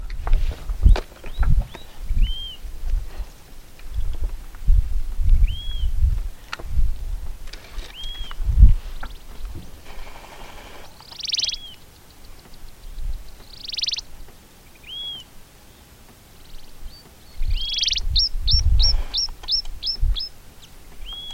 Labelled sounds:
Grey-backed Cisticola (Cisticola subruficapilla)
- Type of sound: call
- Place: Graaff-Reinet, Eastern Cape, South Africa
- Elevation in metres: 1300
- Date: 2014-08-16 08:30